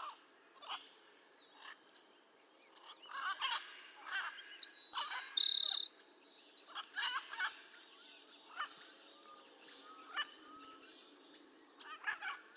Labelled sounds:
Grassland Sparrow (Ammodramus humeralis)
- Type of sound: song